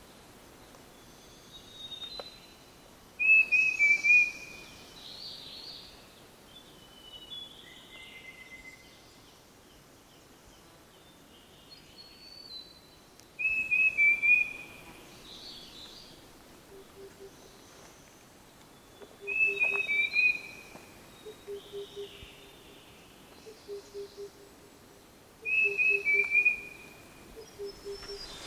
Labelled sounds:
Cachar Wedge-billed Babbler (Stachyris roberti)
- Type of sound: song
- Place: Near Tiwari Gaon, Arunachal Pradesh, India
- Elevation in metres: 1500
- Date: 2014-04-29 10:30
- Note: Himalayan Cuckoo in background (halfway mark)